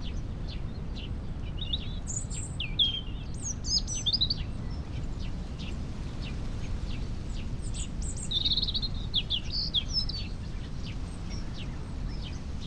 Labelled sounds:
Great Tit (Parus major)
- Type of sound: call